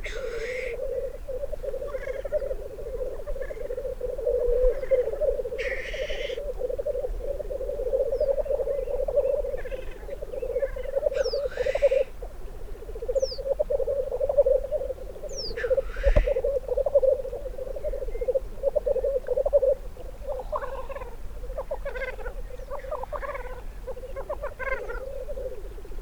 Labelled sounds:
Black Grouse (Lyrurus tetrix)